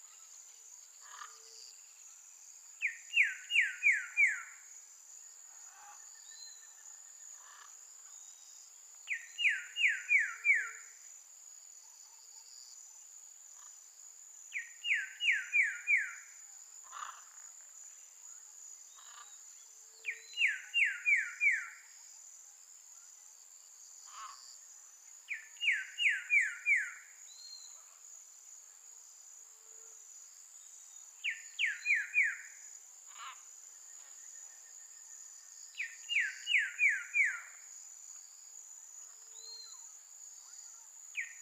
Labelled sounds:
Blue-grey Saltator (Saltator coerulescens)
- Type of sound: song